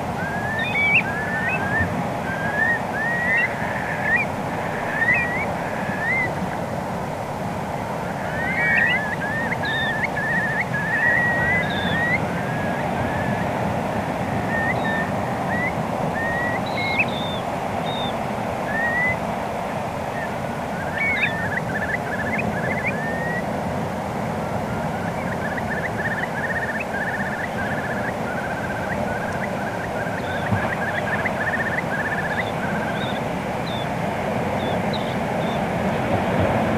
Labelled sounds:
Common Ringed Plover (Charadrius hiaticula)
- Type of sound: nocturnal flight call